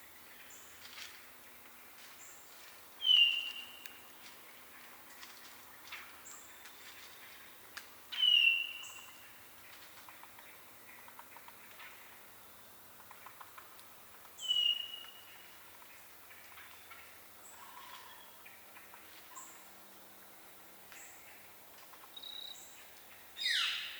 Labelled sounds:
Hermit Thrush (Catharus guttatus)
- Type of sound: call